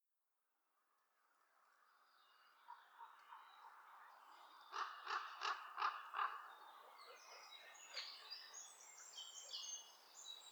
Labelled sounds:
Northern Raven (Corvus corax)
- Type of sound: song
- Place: Nunspeet, Nunspeet, Gelderland, Netherlands
- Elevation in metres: 30
- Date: 2020-06-01 08:35